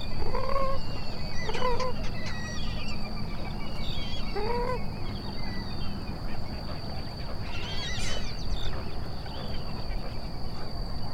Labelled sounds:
West Indian Whistling Duck (Dendrocygna arborea)
- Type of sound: call